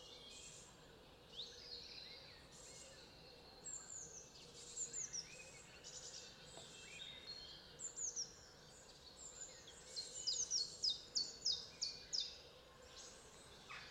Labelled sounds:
Common Chiffchaff (Phylloscopus collybita)
- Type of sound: song